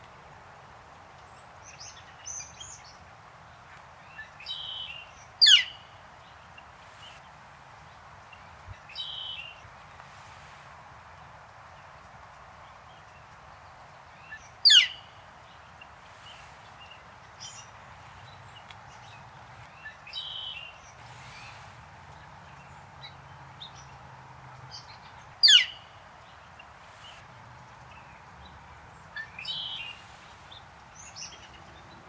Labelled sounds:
Northern Flicker (Colaptes auratus)
- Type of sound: call
- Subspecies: cafer
- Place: Swan Lake, Victoria, Vancouver Island, BC, Canada
- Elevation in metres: 10
- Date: 2021-11-12 12:00